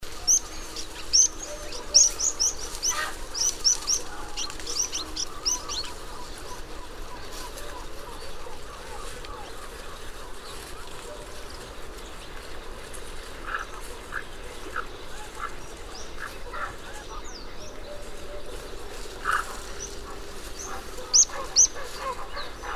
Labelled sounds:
Water Pipit (Anthus spinoletta)
- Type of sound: call
- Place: Estany d'Ivars-Vilasana, El Pla d'Urgell, Catalunya, Spain
- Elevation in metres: 240
- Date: 2023-02-03 18:00